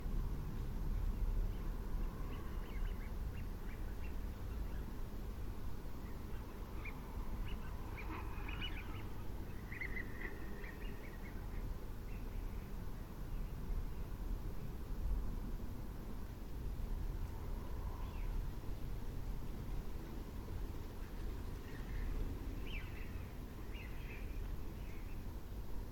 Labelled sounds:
Eurasian Wigeon (Mareca penelope)
- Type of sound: nocturnal flight call
- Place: Region Hannover (near Uetze), Niedersachsen, Germany
- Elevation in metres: 60
- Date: 2021-03-21 03:50